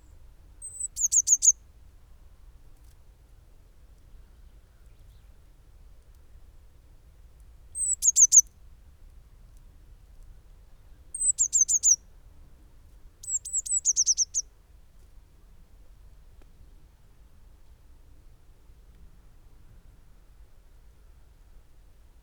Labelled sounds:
Eurasian Blue Tit (Cyanistes caeruleus)
- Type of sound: call